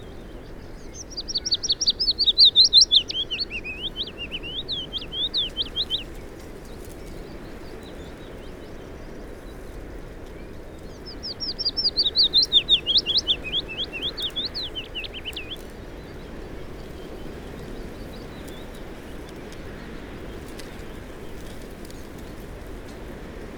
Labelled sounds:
Willow Warbler (Phylloscopus trochilus)
- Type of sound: song